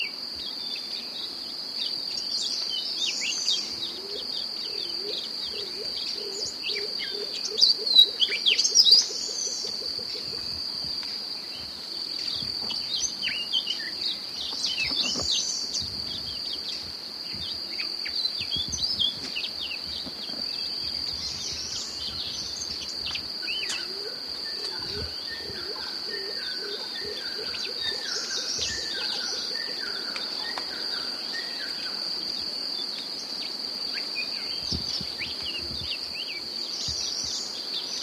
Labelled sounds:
Ashy-bellied White-eye (Zosterops citrinella)
- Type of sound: song
- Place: Mount Legumau, Wairoke, Lautem, East Timor
- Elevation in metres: 1060
- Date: 2005-10-18 07:30